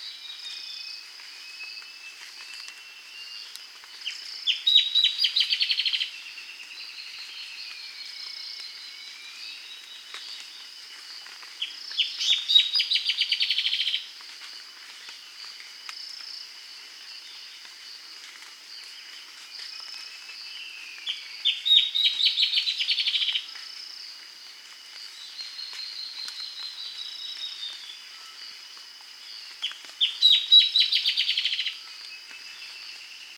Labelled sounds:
Striated Antbird (Drymophila devillei)
- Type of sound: song